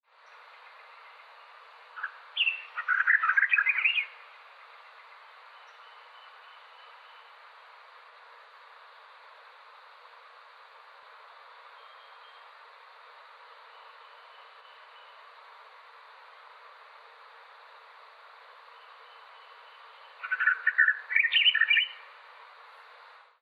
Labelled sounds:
Little Greenbul (Eurillas virens)
- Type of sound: song
- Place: Amani Mountain Reserve, Tanga, Tanzania
- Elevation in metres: 1500
- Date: 2011-11-06 09:42
- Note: Bird unseen. One individual singing from thick vegetation